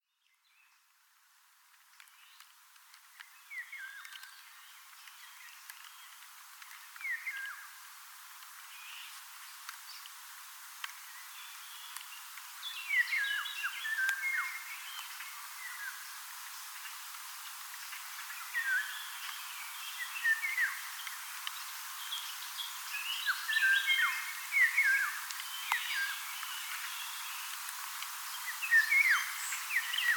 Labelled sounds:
Eurasian Golden Oriole (Oriolus oriolus)
- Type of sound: song
- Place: Vigonza, Provincia di Padova, Veneto, Italy
- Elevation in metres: 10
- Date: 2017-07-01 10:00